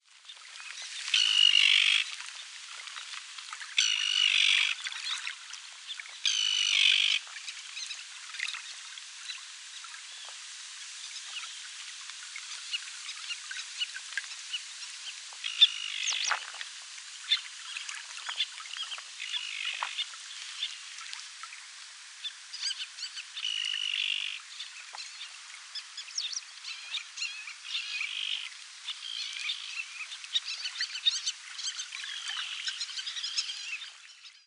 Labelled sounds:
Common Tern (Sterna hirundo)
- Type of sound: call
- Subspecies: hirundo
- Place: Kyzyltepa District, Navoiy Province, Uzbekistan
- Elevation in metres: 220
- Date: 2015-05-21 11:30